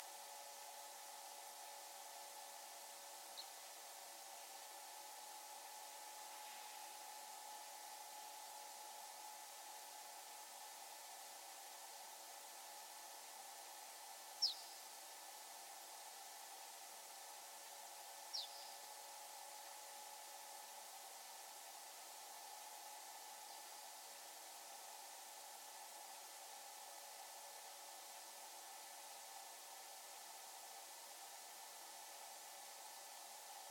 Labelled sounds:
Ortolan Bunting (Emberiza hortulana)
- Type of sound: nocturnal flight call
- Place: Bekemaheerd, Groningen, Groningen, Netherlands
- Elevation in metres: 0
- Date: 2021-09-03 01:30